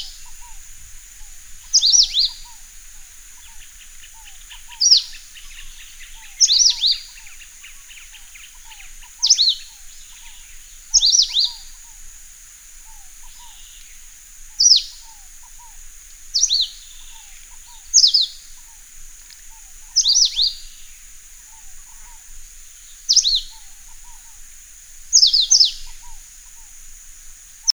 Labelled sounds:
Coal-crested Finch (Charitospiza eucosma)
- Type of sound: canto